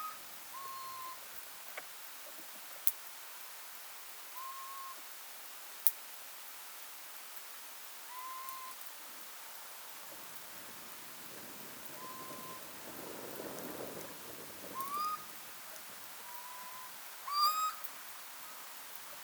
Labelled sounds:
Little Owl (Athene noctua)